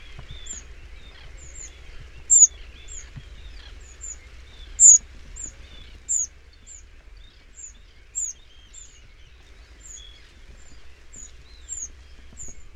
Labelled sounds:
Eurasian Wren (Troglodytes troglodytes)
- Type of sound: begging call, call
- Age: juvenile
- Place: Ireland (near Tacumshane), Wexford, County Wexford, Ireland
- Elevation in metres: 0
- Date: 2021-06-23 18:00